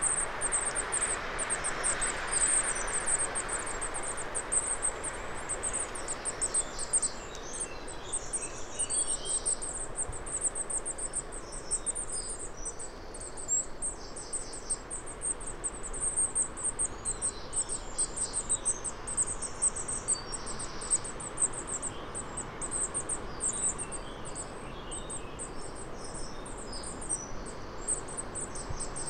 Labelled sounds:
Goldcrest (Regulus regulus)
- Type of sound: begging call